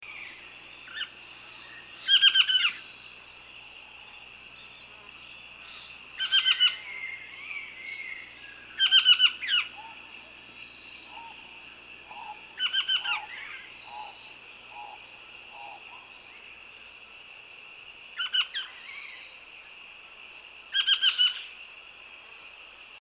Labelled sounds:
African Golden Oriole (Oriolus auratus)
- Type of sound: call
- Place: Mkushi, Mkushi, Central Province, Zambia
- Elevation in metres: 1300
- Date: 2021-12-16 07:12